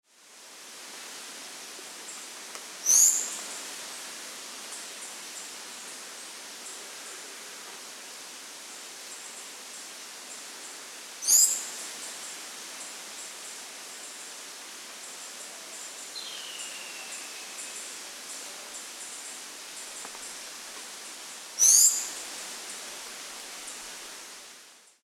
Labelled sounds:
Eye-ringed Flatbill (Rhynchocyclus brevirostris)
- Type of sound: call
- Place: Santa Elena, Costa Rica
- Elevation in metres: 1400
- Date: 2012-08-30 08:00